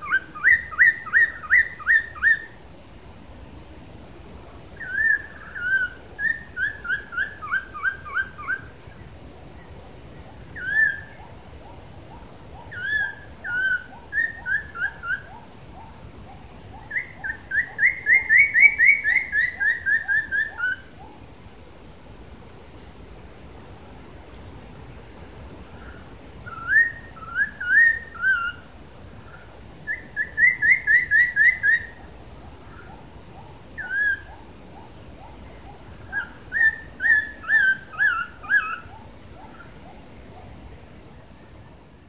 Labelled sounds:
Chestnut-hooded Laughingthrush (Pterorhinus treacheri)
- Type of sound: song